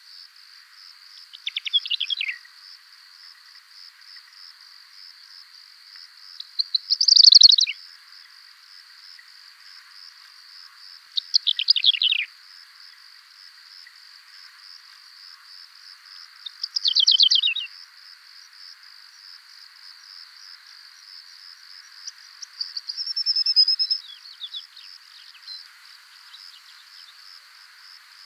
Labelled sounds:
Greater Short-toed Lark (Calandrella brachydactyla)
- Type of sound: song
- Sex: male
- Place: Orbetello, Provincia di Grosseto, Toscana, Italy
- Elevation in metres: 0
- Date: 2014-06-04 20:30